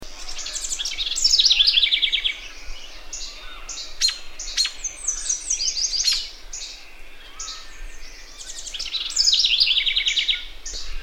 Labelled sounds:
House Wren (Troglodytes aedon)
- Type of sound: song
- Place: 3 km south of Fishing Lake, SK, Canada
- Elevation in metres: 3
- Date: 2013-05-22 06:05